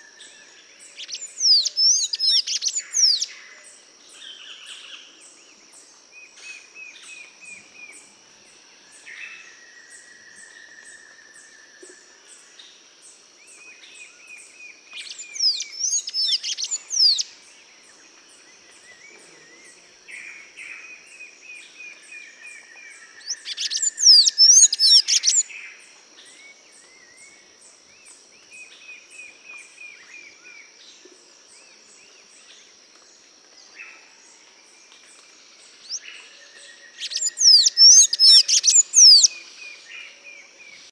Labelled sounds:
Golden-chevroned Tanager (Thraupis ornata)
- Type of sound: song